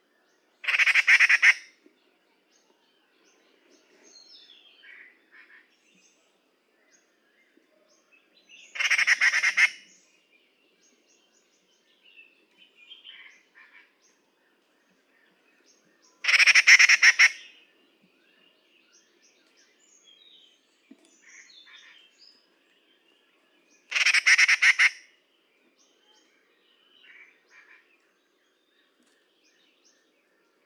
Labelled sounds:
Grey Treepie (Dendrocitta formosae)
- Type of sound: call
- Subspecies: sinica
- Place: Pak Tam Chung, Sai Kung, Hong Kong, China
- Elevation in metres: 20
- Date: 2017-04-29 07:30
- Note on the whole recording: Two birds. Evergreen secondary broadleaf forest. 8dB NR